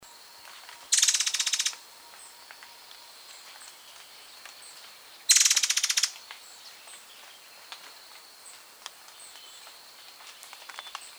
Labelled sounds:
Ferruginous Antbird (Drymophila ferruginea)
- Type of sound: call
- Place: Ubatuba, SP. Folha Seca, Brazil
- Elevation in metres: 10
- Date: 1998-06-14 08:05
- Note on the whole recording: Lowland humid forest